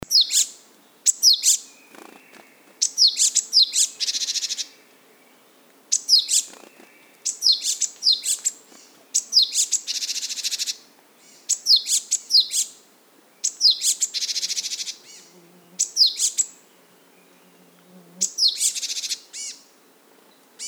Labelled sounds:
Japanese Tit (Parus minor)
- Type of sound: call
- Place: Dongzhai Nature Reserve (disused road through forest), Henan Province, China
- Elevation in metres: 280
- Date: 2014-06-17 06:28